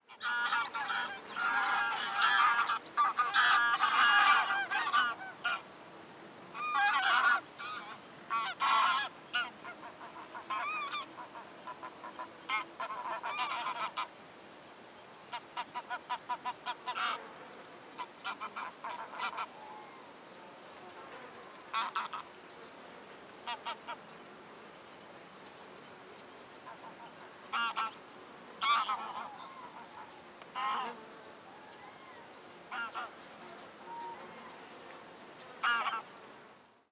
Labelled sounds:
Greylag Goose (Anser anser)
- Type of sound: flight call
- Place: Gmina Krzywiń (near Krzywiń), kościański, wielkopolskie, Poland
- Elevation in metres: 70
- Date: 2021-08-10 09:40
- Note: Small forest, fields and meadows ecotone. ME 66, Tascam DR-100 MK III